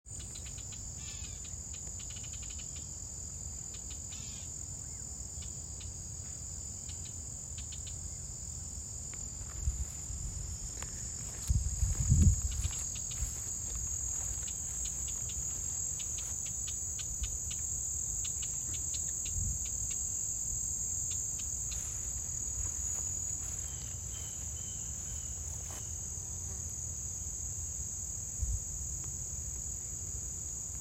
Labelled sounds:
House Wren (Troglodytes aedon)
- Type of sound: alarm call, call
- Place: 43.0888, -89.4291, United States
- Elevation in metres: 280
- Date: 2022-09-18 09:30